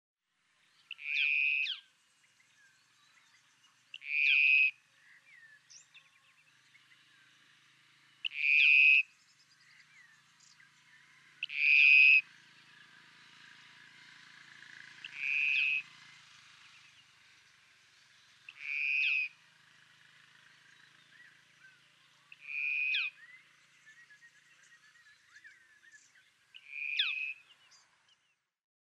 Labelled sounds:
Brubru (Nilaus afer)
- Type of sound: song
- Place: Same - Kisiwani road, Kilimanjaro, Tanzania
- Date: 2019-11-01 08:00